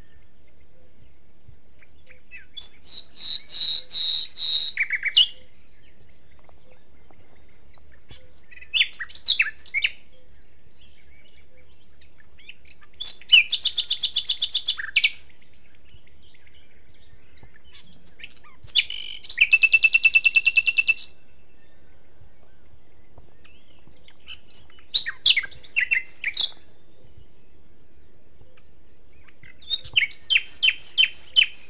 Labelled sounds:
Common Nightingale (Luscinia megarhynchos)